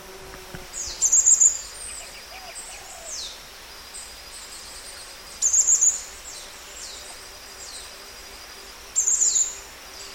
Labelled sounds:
Philippine Hanging Parrot (Loriculus philippensis)
- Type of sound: call
- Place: Mount Kitanglad, Mindanao, Philippines
- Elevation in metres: 2500
- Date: 2015-01-19 10:00